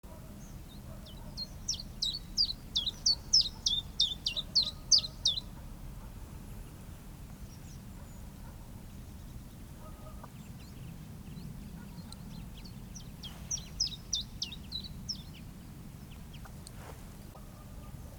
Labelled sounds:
Common Chiffchaff (Phylloscopus collybita)
- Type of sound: song
- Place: Zvenigovsky District, Mari El Republic, Russian Federation
- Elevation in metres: 60
- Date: 2013-09-13 09:00